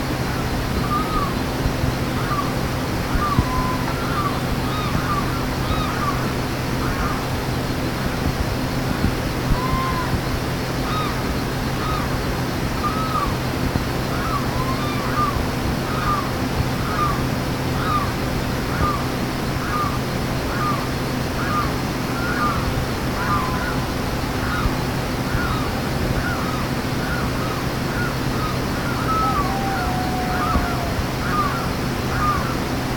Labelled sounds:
Limpkin (Aramus guarauna)
- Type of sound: call
- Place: Quintana Roo, Coba Ruins, Mexico
- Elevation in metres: 20
- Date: 1989-02-19
- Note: Pre-dawn calls